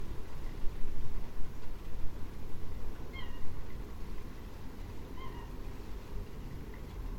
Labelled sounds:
Eurasian Coot (Fulica atra)
- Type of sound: nocturnal flight call
- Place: Region Hannover (near Uetze), Niedersachsen, Germany
- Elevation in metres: 60
- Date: 2021-03-20 23:55
- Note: Nocmig session. Recordedat the endge of my home town. Small pond nearby, but otherwise only intensivly used farmland. Audio unchanged, no modification